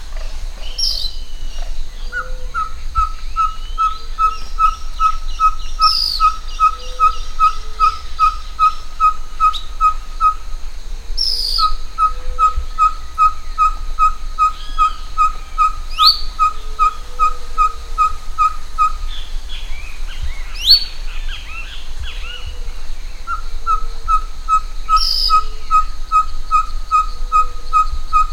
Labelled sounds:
Ferruginous Pygmy Owl (Glaucidium brasilianum)
- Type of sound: song
- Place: Barba Azul Nature Reserve, Bolivia
- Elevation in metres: 150
- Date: 2018-09-17 07:30